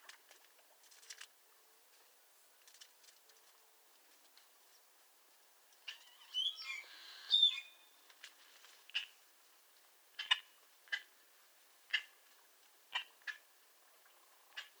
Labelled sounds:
Great-tailed Grackle (Quiscalus mexicanus)